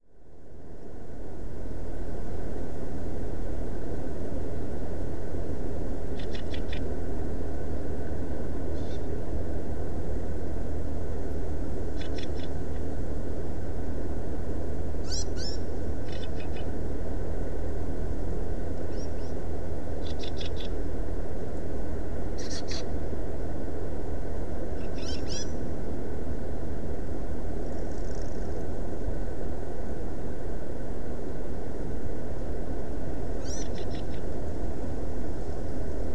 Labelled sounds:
Mistle Thrush (Turdus viscivorus)
- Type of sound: bird in hand, nocturnal flight call
- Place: Landsort, Nynäshamn Municipality, Stockholms län, Sweden
- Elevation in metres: 30
- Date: 2021-10-31 00:00
- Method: field recording, in the hand